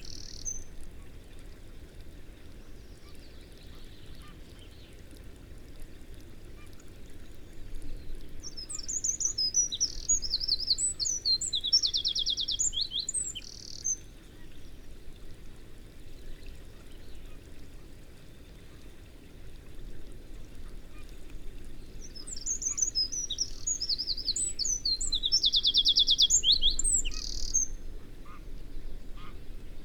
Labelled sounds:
Eurasian Wren (Troglodytes troglodytes)
- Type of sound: song